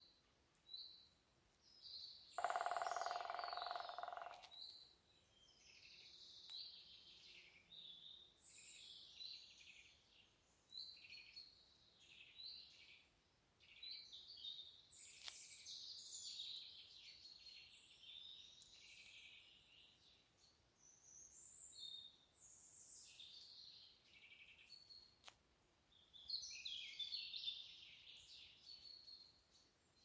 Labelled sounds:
Black Woodpecker (Dryocopus martius)
- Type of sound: drumming
- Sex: female
- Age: adult
- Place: Sila National Park, Province of Cosenza, Calabria, Italy
- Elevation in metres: 1600
- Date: 2022-05-13 10:50